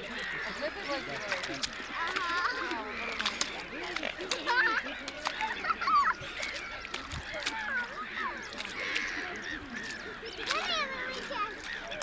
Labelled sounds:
Mute Swan (Cygnus olor)
- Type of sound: call